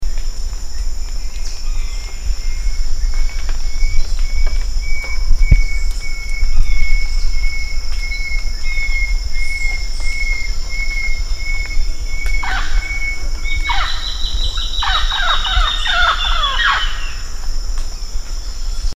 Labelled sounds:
Rondonia Bushbird (Clytoctantes atrogularis)
- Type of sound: song
- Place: Porto Velho, Rondônia, Brazil
- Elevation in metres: 120
- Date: 2013-07-02 07:56
- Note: A couple sighted in dense bamboo clumps. Vocalizations from the male